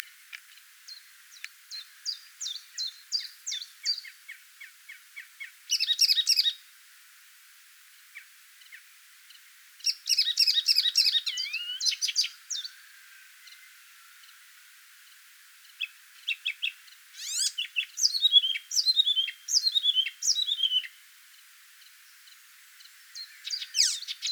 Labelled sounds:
Icterine Warbler (Hippolais icterina)
- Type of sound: song
- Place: Avelgem, Belgium
- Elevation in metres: 20
- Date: 2023-05-21 14:04
- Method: in the hand